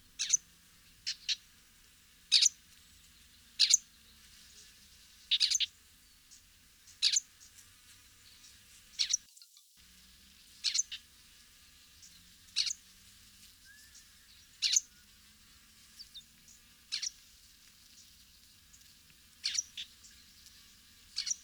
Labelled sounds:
White-throated Towhee (Melozone albicollis)
- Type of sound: call
- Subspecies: albicollis
- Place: Santa María Atzompa, Santa María Atzompa, Oaxaca, Mexico
- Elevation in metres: 1700
- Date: 2020-12-24 08:00